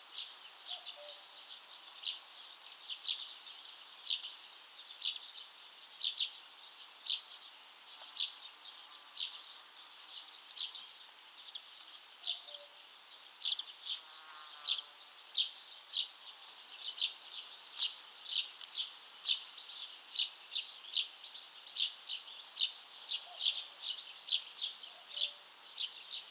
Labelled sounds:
Eurasian Tree Sparrow (Passer montanus)